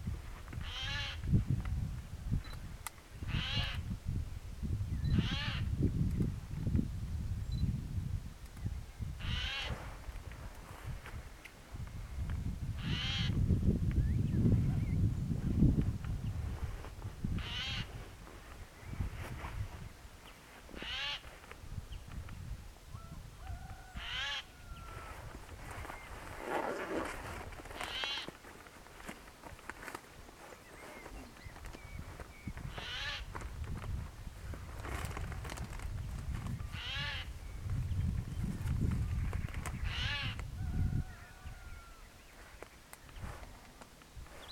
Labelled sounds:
Eurasian Jay (Garrulus glandarius)
- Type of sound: alarm call